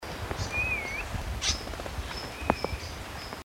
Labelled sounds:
Eastern Crested Berrypecker (Paramythia montium)
- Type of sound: call
- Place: 7 corners, near Tari Gap, Southern Highlands, Papua New Guinea
- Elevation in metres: 2680
- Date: 2006-12-28 16:15
- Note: Just the nasal call, rest is thrush song. Tape ref. A 166-170